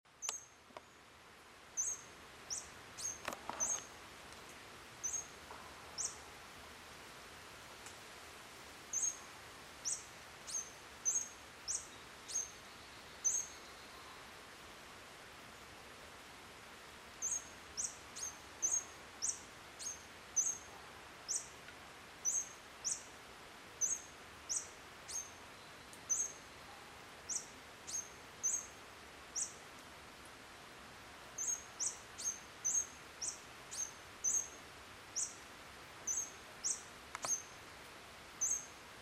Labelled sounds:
Scale-throated Hermit (Phaethornis eurynome)
- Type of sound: song
- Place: Atibaia, São Paulo, Brazil
- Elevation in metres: 800
- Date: 2012-07-20 08:00